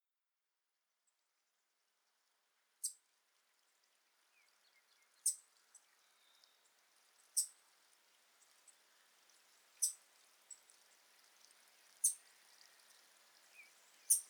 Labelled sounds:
Bananaquit (Coereba flaveola)
- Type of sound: call
- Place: Ocean Breeze Hotel, Bonaire, Netherlands
- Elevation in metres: 0
- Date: 2021-08-02 06:05